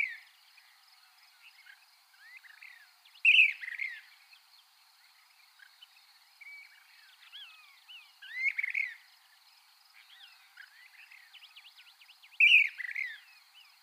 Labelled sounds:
Brown-crested Flycatcher (Myiarchus tyrannulus)
- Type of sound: dawn song